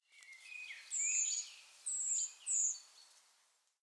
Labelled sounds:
Redwing (Turdus iliacus)
- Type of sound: call, flight call
- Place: Park Północny (near Tychy), Tychy, śląskie, Poland
- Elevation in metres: 260
- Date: 2019-04-16 09:00
- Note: Flock of 7 birds. City park, high and low filters, ZOOM H1n